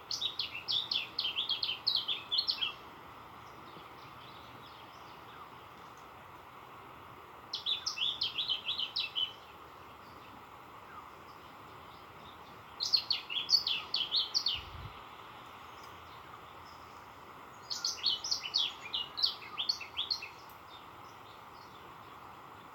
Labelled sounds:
Lemon-bellied Flyrobin (Microeca flavigaster)
- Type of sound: dawn song